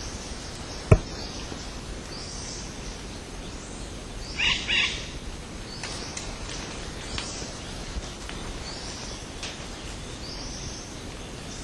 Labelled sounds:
Red-shouldered Macaw (Diopsittaca nobilis)
- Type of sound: call